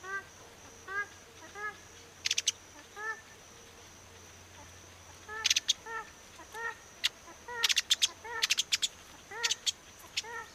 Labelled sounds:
Western Swamphen (Porphyrio porphyrio)
- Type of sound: call